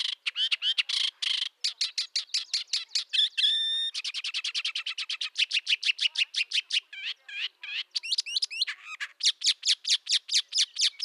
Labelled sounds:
Thick-billed Warbler (Arundinax aedon)
- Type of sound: song